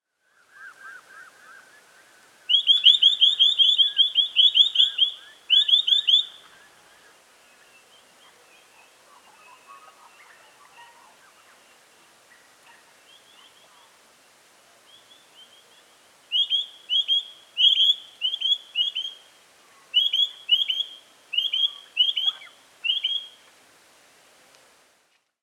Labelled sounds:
Noisy Miner (Manorina melanocephala)
- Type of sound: alarm call
- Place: Mount Moffatt, Maranoa Regional, Queensland, Australia
- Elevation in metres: 650
- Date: 2018-08-22 08:30